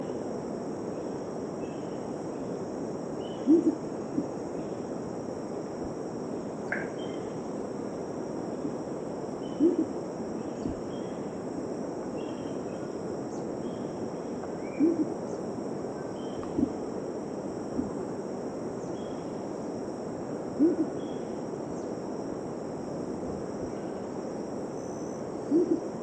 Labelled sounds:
Amazonian Motmot (Momotus momota)
- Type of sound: song
- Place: Kourou, piste de la Montagne Plomb, French Guiana
- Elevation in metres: 10
- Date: 2018-10-14 08:00